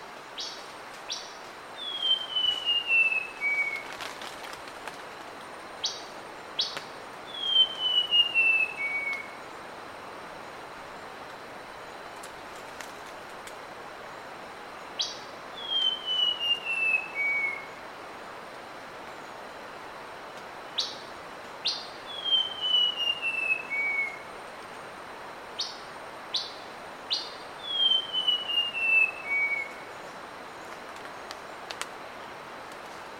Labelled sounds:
Moustached Babbler (Malacopteron magnirostre)
- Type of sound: call